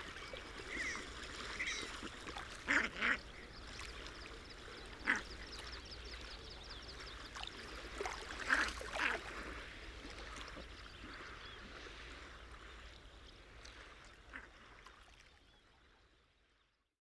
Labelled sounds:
Red-breasted Merganser (Mergus serrator)
- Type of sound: song